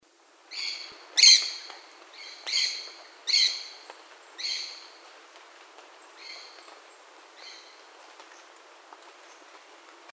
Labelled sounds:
Black-capped Parakeet (Pyrrhura rupicola)
- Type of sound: flight call
- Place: Peak north of Abra de Maruncunca, Puno, Peru
- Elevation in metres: 2150
- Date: 2007-06-14 07:45
- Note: Natural vocalizations from a group that flew through the canopy of tall montane forest